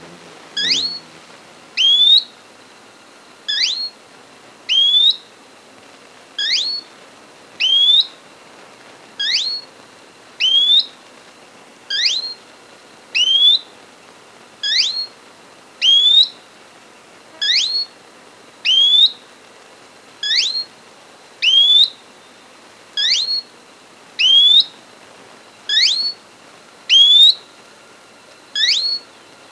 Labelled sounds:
Ochre-cheeked Spinetail (Synallaxis scutata)
- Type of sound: song